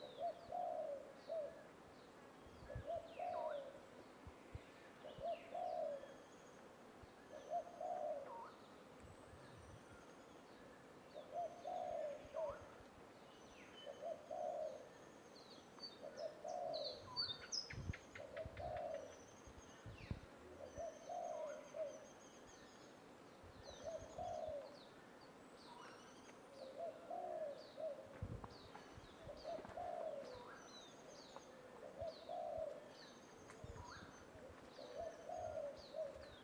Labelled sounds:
Spotted Dove (Spilopelia chinensis)
- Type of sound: call